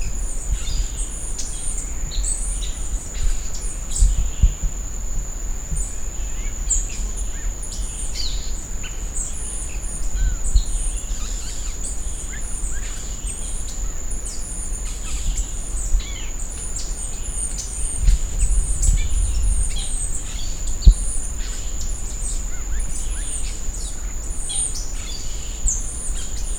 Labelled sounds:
Violaceous Euphonia (Euphonia violacea)
- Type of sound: mimic